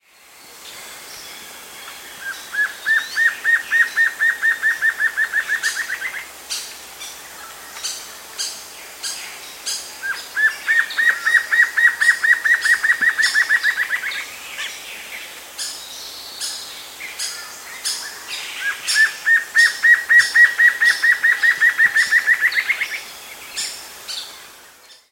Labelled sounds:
Black-crested Antshrike (Sakesphorus canadensis)
- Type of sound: call
- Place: Matoury, La Levée, French Guiana
- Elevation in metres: 10
- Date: 2019-09-11 07:00